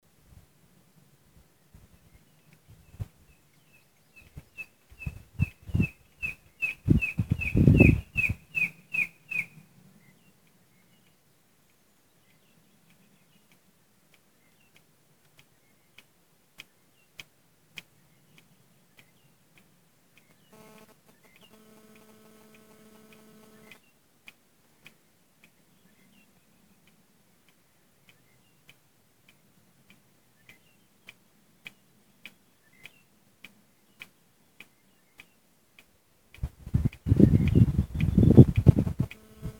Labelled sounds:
Red-crested Korhaan (Lophotis ruficrista)
- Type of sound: call
- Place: Mapungubwe National Park, South Africa
- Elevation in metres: 550
- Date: 2014-12-10 10:00